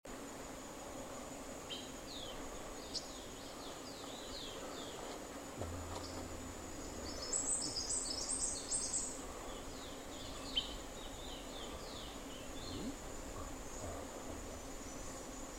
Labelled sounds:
Comoros Thrush (Turdus bewsheri)
- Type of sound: call
- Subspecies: moheliensis
- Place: Djando, Comoros
- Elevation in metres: 160
- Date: 2014-12-08 16:00
- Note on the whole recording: Call notes from a thrush near the roadside